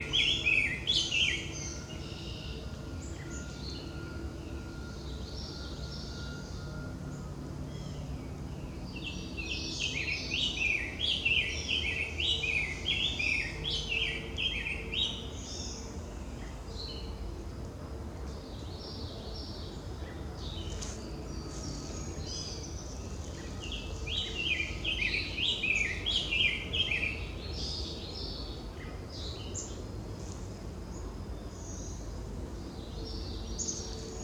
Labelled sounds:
Rose-breasted Grosbeak (Pheucticus ludovicianus)
- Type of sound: song
- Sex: male
- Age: adult
- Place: Grafton, Worcester, Massachusetts, United States
- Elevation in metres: 90
- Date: 2020-05-29 07:00
- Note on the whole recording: Did not see it singing. Went back to location where I heard this bird singing yesterday and couldn't ID as I couldn't see it. Went back today and bird was still singing this song. Finally saw it fly to another tree and saw its black and white flashes on its upper parts as it flew to another tree and continued to sing